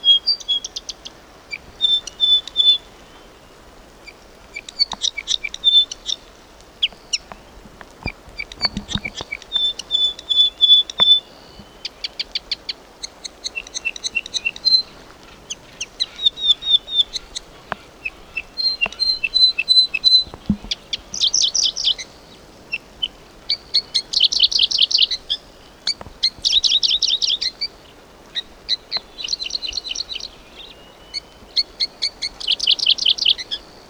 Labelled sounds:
Melodious Lark (Mirafra cheniana)